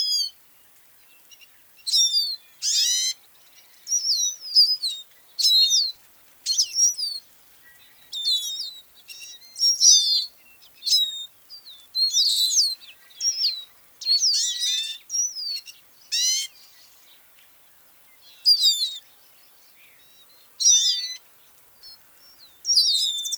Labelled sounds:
Lesser Goldfinch (Spinus psaltria)
- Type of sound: call